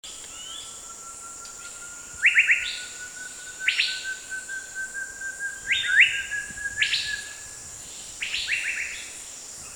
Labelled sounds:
Moustached Hawk-Cuckoo (Hierococcyx vagans)
- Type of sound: call
- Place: Ban Krang, KM 15-18, Kaeng Krachan NP, Phetchaburi, Thailand
- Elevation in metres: 320
- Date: 2014-03-15 11:00